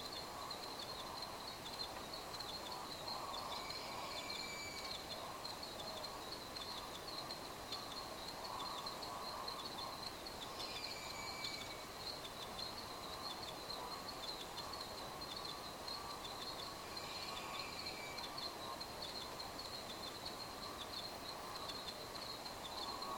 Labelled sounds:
Lesser Sooty Owl (Tyto multipunctata)
- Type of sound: call